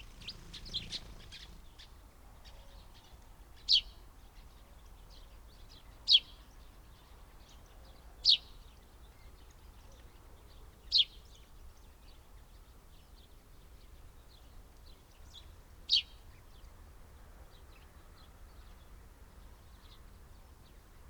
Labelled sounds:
Eurasian Tree Sparrow (Passer montanus)